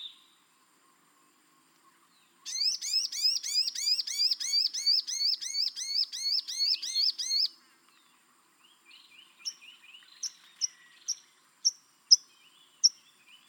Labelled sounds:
Olive-backed Sunbird (Cinnyris jugularis)
- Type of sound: call